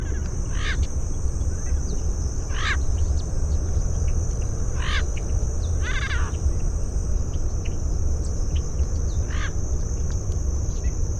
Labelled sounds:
Yellow-headed Amazon (Amazona oratrix)
- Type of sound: flight call
- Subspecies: oratrix
- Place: Minatitlan, refineria de SAnta Alejandrina, Veracruz, Mexico
- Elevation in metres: 40
- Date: 2015-12-09 09:00
- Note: wildtronics, refinery noise in background